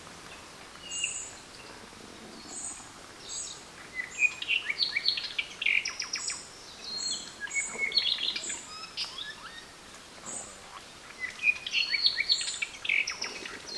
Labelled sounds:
Apapane (Himatione sanguinea)
- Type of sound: song